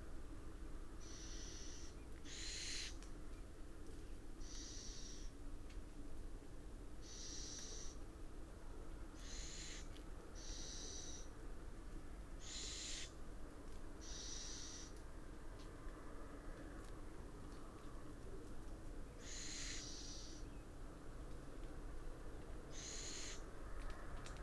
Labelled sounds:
Little Owl (Athene noctua)
- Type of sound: call